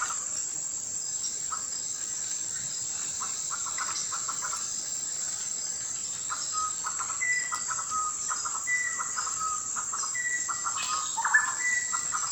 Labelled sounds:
Song Wren (Cyphorhinus phaeocephalus)
- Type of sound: song